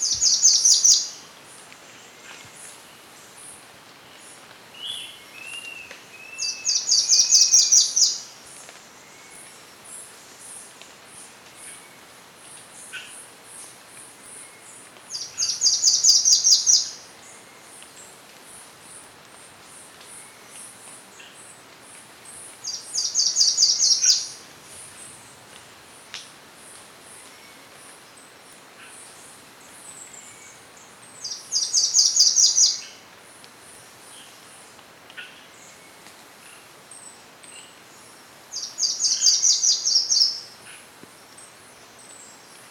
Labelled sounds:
Slate-throated Whitestart (Myioborus miniatus)
- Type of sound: song